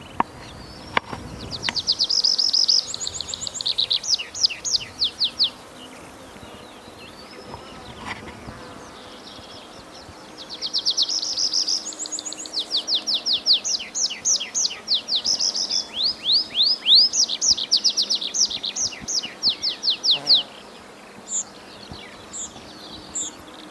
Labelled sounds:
Tree Pipit (Anthus trivialis)
- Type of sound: call, song
- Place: Şahbuz, Nakhchivan Autonomous Republic, Azerbaijan
- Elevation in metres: 2300
- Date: 2017-06-09 13:00
- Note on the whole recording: Perched bird singing from a small rock. Some calls interspersed within the song, reminiscent of typical flight calls of the species